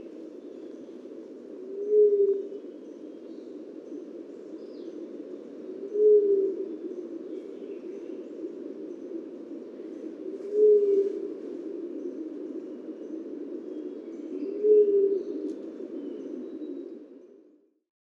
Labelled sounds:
Chiriqui Quail-Dove (Zentrygon chiriquensis)
- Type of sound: song